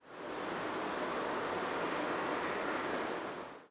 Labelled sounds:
Yellow-browed Warbler (Phylloscopus inornatus)
- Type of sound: flight call, nocturnal flight call
- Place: Tarnos, Landes, Nouvelle-Aquitaine, France
- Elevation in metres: 40
- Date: 2019-10-16 06:40
- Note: Filters use : high pass filter : 1000 kHz - 12 dB, amplify : 15dB, fade in, fade out